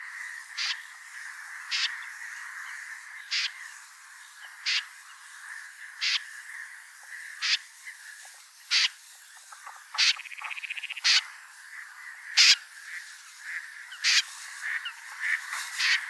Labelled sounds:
Common Snipe (Gallinago gallinago)
- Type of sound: flight call
- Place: Hyères, Var, Provence-Alpes-Côte d'Azur, France
- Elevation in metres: 0
- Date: 2017-03-17 06:30